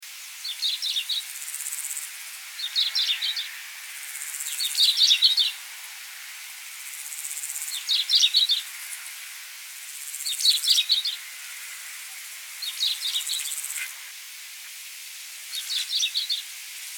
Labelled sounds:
Long-tailed Rosefinch (Carpodacus sibiricus)
- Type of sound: song
- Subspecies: sibiricus
- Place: Ulaanbaatar, Bayanzurkh, Ulaanbaatar, Mongolia
- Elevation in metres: 1300
- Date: 2017-06-09 11:34